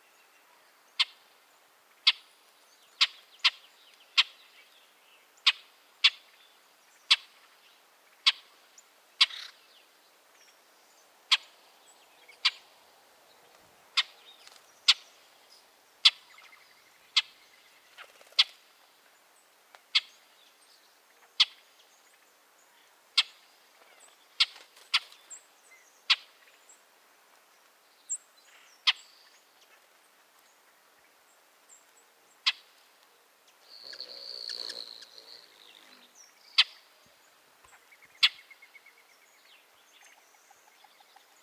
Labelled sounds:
Scott's Oriole (Icterus parisorum)